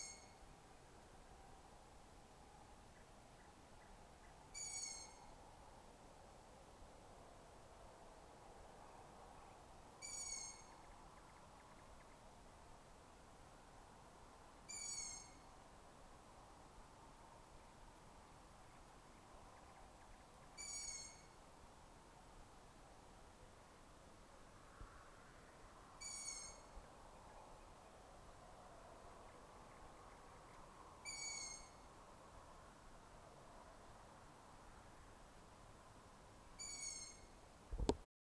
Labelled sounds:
Long-eared Owl (Asio otus)
- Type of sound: begging call